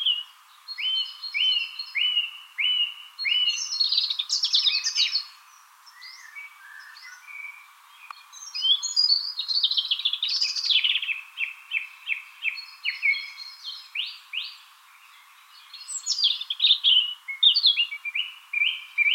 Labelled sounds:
Song Thrush (Turdus philomelos)
- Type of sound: song